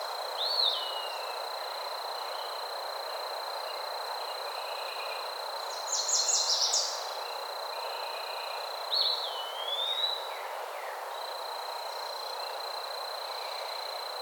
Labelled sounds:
Eastern Wood Pewee (Contopus virens)
- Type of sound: song
- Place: Watchung Reservation (near Mountainside), Union County, New Jersey, United States
- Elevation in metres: 100
- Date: 2021-06-18 07:30